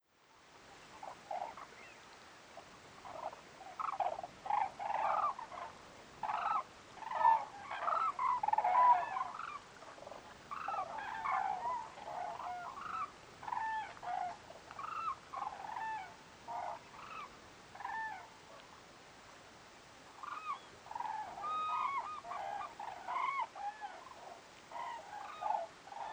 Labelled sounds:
Common Crane (Grus grus)
- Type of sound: call, flight call
- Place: Haeska, Lääne maakond, Estonia
- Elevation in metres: 0
- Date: 2022-08-18 23:30